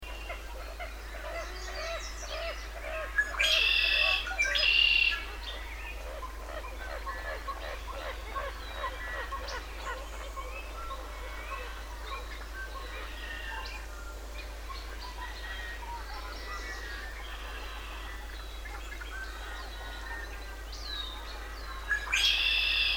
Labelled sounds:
Red-winged Blackbird (Agelaius phoeniceus)
- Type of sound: song
- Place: 3 km south of Fishing Lake, SK, Canada
- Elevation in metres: 3
- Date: 2013-06-11 21:36
- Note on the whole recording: Recorded on a Marantz PMD661 recorder using a Sennheiser me62 microphone